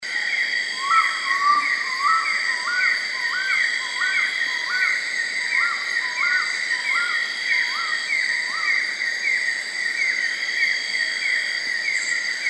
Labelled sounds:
Oriental Bay Owl (Phodilus badius)
- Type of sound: song
- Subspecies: badius
- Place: Taman Negara, Pahang, Malaysia
- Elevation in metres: 75
- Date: 2008-06-01 20:24